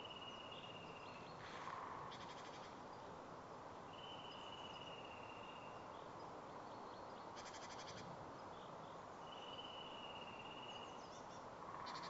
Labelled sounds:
Eurasian Nuthatch (Sitta europaea)
- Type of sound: song